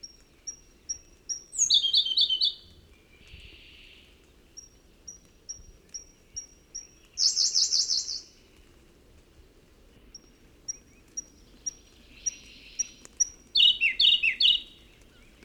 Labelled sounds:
Siberian Blue Robin (Larvivora cyane)
- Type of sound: song